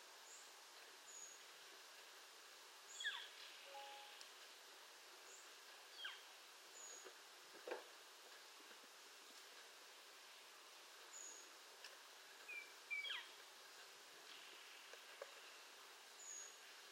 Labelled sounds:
Eared Quetzal (Euptilotis neoxenus)